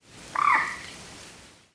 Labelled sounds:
Common Moorhen (Gallinula chloropus)
- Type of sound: call
- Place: Santa Maria, Tavira, Faro, Portugal
- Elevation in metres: 10
- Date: 2020-01-29 16:22